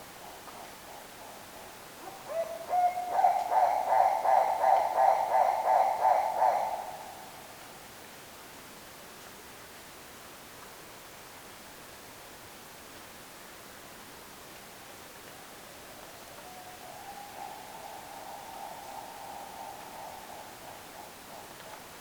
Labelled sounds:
Livingstone's Turaco (Tauraco livingstonii)
- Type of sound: song